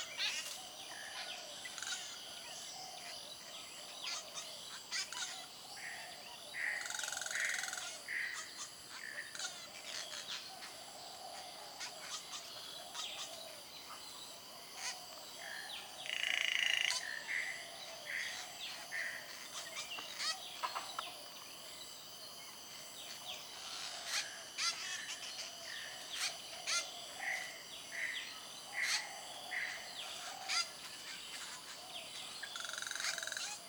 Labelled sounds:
Racket-tailed Treepie (Crypsirina temia)
- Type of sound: call